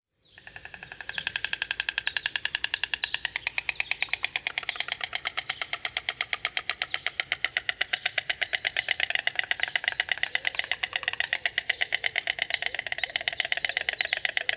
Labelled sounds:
White Stork (Ciconia ciconia)
- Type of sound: beak clicking
- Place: Breuil-Magné, Charente-Maritime, Nouvelle-Aquitaine, France
- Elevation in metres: 0
- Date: 2024-04-07 09:35